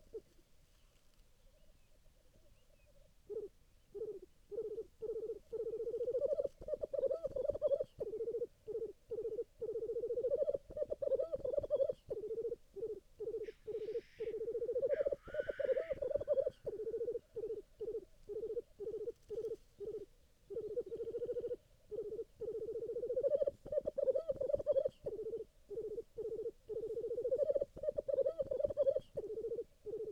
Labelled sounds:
Black Grouse (Lyrurus tetrix)